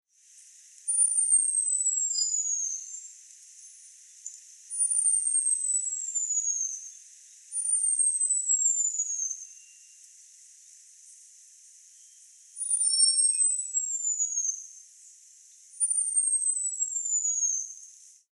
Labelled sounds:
Volcano Hummingbird (Selasphorus flammula)
- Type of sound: song
- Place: Providencia road, Cerro de la Muerte, San José, Costa Rica
- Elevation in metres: 2700
- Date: 2010-03-18 16:30